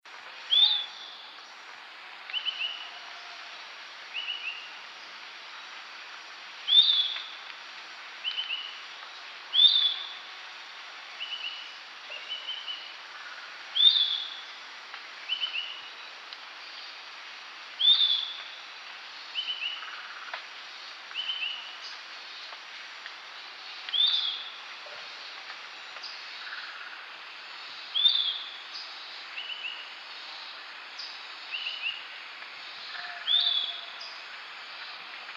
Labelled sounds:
Piratic Flycatcher (Legatus leucophaius)
- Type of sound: song
- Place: Rio Cuchichá, Parque Estadual Chandless, Manoel Urbano, Acre, Brazil
- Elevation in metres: 200
- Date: 2008-02-24 11:32